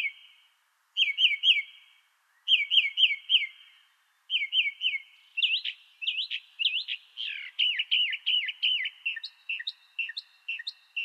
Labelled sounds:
Northern Mockingbird (Mimus polyglottos)
- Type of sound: song